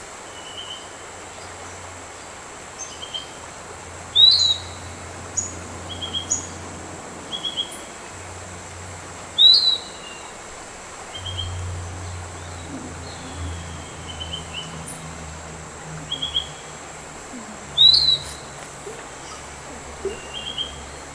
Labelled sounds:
Piratic Flycatcher (Legatus leucophaius)
- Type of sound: song